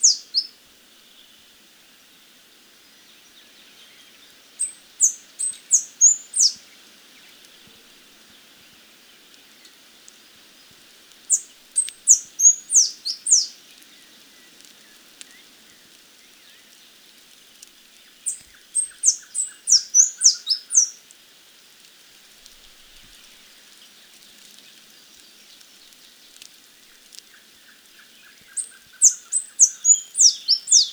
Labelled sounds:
Orange-headed Tanager (Thlypopsis sordida)
- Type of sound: canto